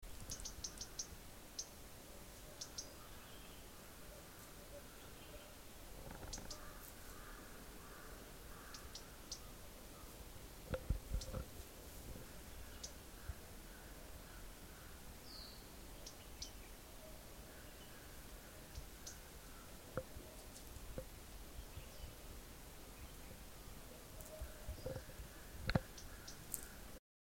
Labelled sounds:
Slaty-blue Flycatcher (Ficedula tricolor)
- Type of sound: call
- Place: Dehradun, Dehradun, Uttarakhand, India
- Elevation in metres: 600
- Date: 2013-01-13 10:00